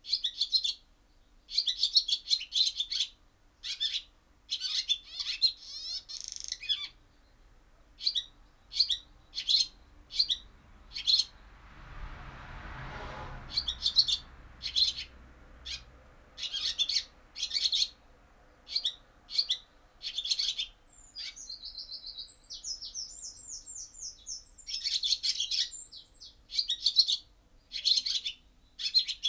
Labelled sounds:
Barn Swallow (Hirundo rustica)
- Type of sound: song